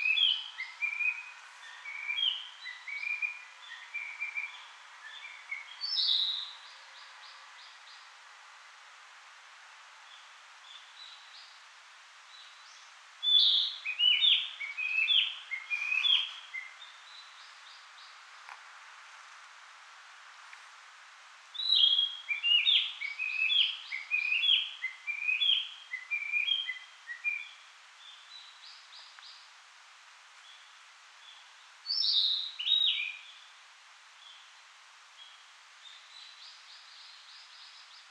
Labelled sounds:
Narcissus Flycatcher (Ficedula narcissina)
- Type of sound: song